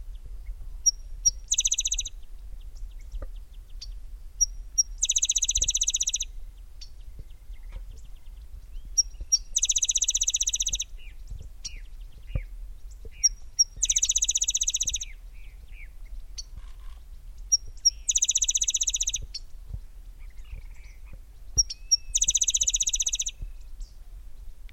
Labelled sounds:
Rufous-winged Sparrow (Peucaea carpalis)
- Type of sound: song
- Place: Peña Blanca Lake, Arizona, United States
- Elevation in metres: 1200
- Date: 2013-06-22 05:30
- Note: No editing done to file other than conversion to mp3. Bird singing at dawn at a close distance